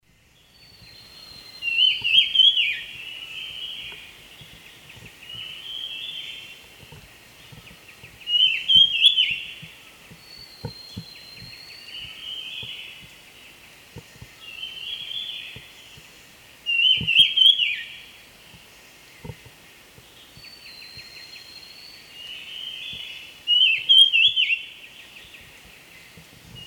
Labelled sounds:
Rufous-throated Fulvetta (Schoeniparus rufogularis)
- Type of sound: song
- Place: Cuc Phuong National Park, Nho Quan District, Ninh Binh province, Vietnam
- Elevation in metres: 300
- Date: 2013-02-25 00:00